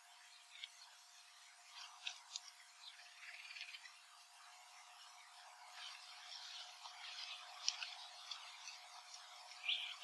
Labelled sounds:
Socotra Warbler (Incana incana)